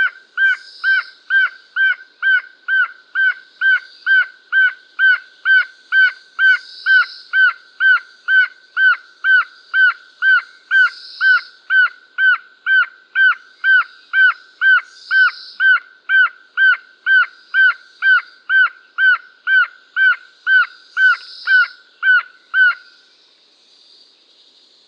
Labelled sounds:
Great Barbet (Psilopogon virens)
- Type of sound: song